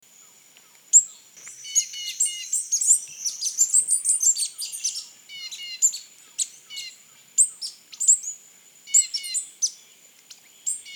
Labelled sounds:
Opal-rumped Tanager (Tangara velia)
- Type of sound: call, song
- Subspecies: cyanomelas
- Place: RPPN Estação Veracel, Santa Cruz Cabrália, Bahia, Brazil
- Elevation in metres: 90
- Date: 2019-09-28 07:52